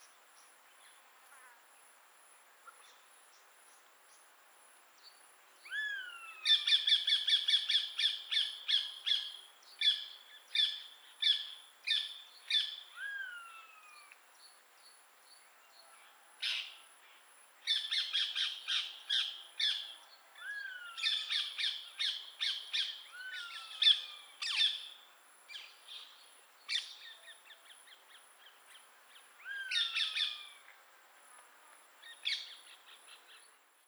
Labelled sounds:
Rose-ringed Parakeet (Psittacula krameri)
- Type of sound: call